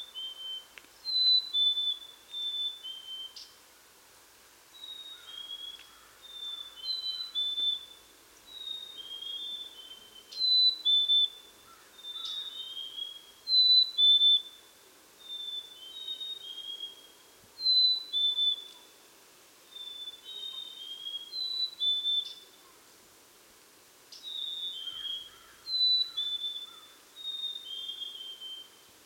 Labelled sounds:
Black-capped Chickadee (Poecile atricapillus)